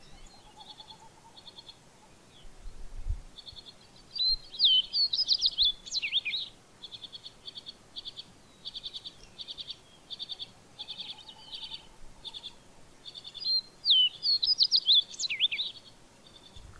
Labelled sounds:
Red Fox Sparrow (Passerella iliaca)
- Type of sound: song
- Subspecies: zaboria
- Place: Salmon Lake, Nome Census Area, Alaska, United States
- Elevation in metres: 140
- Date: 2017-06-04 08:00